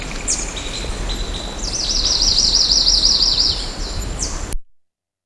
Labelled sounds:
Tooth-billed Wren (Odontorchilus cinereus)
- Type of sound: song
- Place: Bolivia Noel Kempff Mercado National Park, El Ecanto, Bolivia
- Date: 2002-10-31 10:15